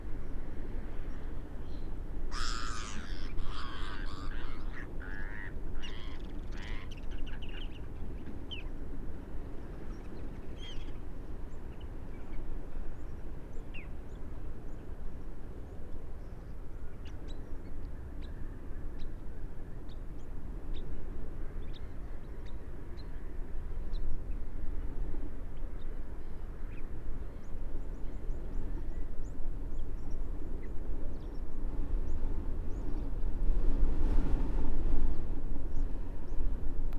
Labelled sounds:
Black-headed Gull (Chroicocephalus ridibundus)
- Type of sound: call
- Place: Amble, Northumberland, England, United Kingdom
- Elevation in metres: 0
- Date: 2016-11-14 08:22
- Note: Black-headed gull calls ... not filtered ... parabolic ... background noise